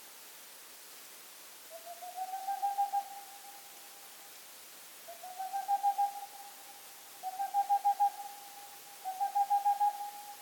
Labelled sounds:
Boreal Owl (Aegolius funereus)
- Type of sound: song